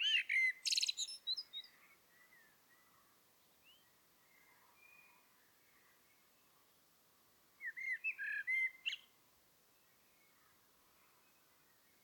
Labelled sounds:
Common Blackbird (Turdus merula)
- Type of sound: song